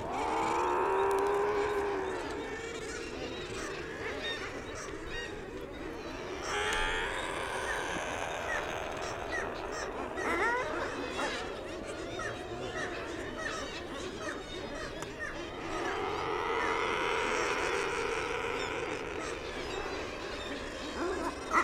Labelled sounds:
Common Murre (Uria aalge)
- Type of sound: call